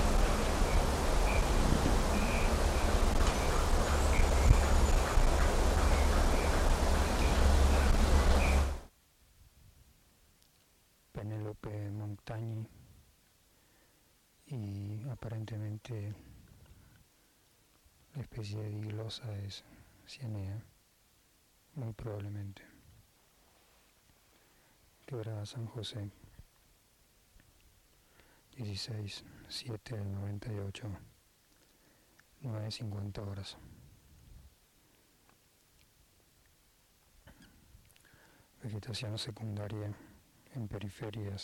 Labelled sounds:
Andean Guan (Penelope montagnii)